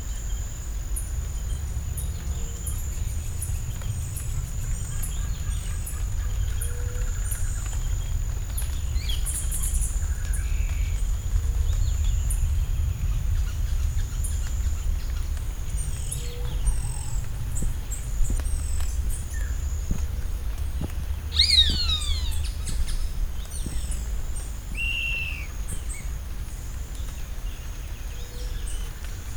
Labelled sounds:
Roadside Hawk (Rupornis magnirostris)
- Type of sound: song